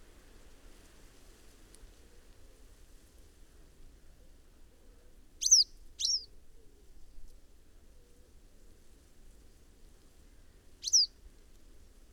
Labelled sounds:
Western Yellow Wagtail (Motacilla flava)